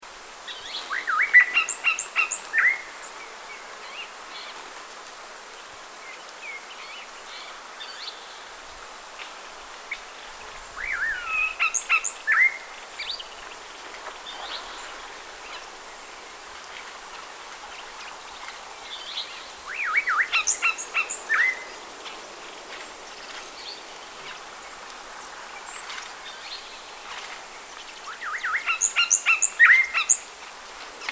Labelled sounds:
Blue Mockingbird (Melanotis caerulescens)
- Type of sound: song
- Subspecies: caerulescens
- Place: Oaxaca, Teotitlan de Valle, Mexico
- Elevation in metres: 1800
- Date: 2015-03-29 14:53
- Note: Same bird as XC274851